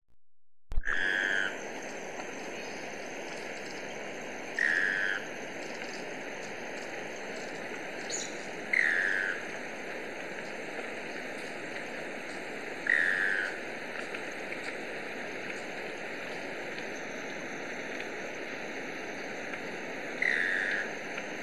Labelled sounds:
Southern Bentbill (Oncostoma olivaceum)
- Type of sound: call
- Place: Semaphore Hill Road, Panama
- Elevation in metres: 180
- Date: 2012-03-10 09:30